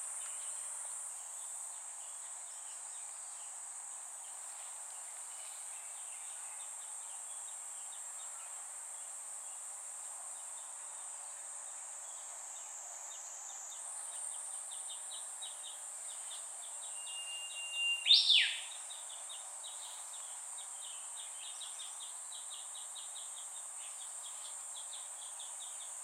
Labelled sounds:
Brown-flanked Bush Warbler (Horornis fortipes)
- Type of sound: song